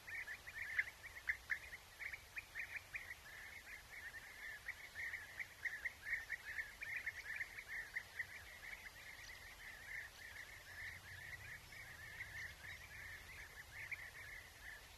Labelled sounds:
European Bee-eater (Merops apiaster)